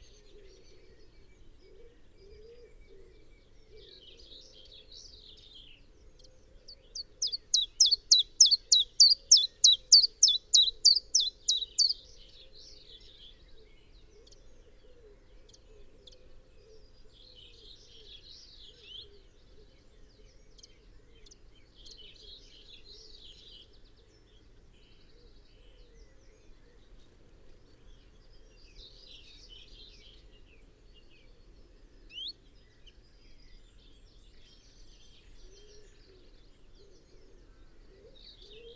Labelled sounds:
Common Chiffchaff (Phylloscopus collybita)
- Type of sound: call